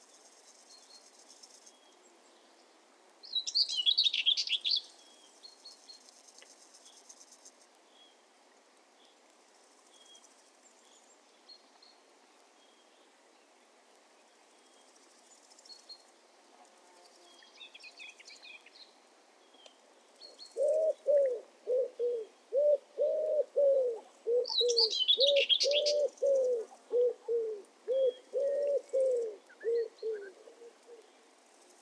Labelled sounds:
Common Wood Pigeon (Columba palumbus)
- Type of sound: song